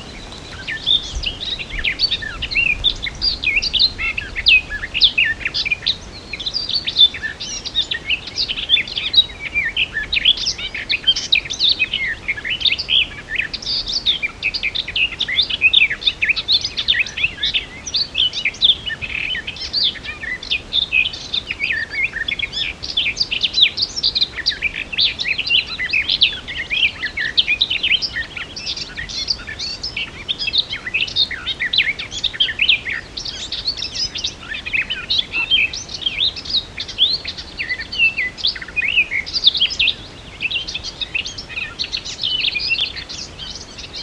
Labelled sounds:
Garden Warbler (Sylvia borin)
- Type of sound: song